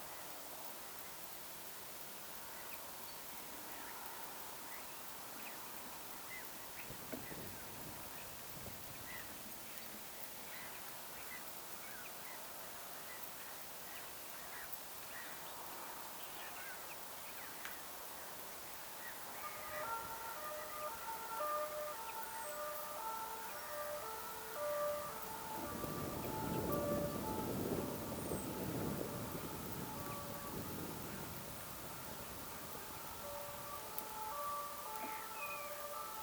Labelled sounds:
Common Chaffinch (Fringilla coelebs)